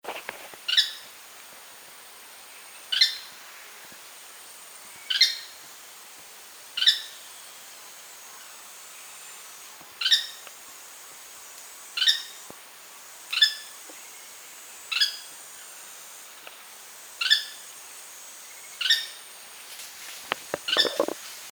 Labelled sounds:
White-bellied Tody-Tyrant (Hemitriccus griseipectus)
- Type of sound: call
- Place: Alta Floresta, Mato Grosso, Brazil
- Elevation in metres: 260
- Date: 2018-08-03 11:00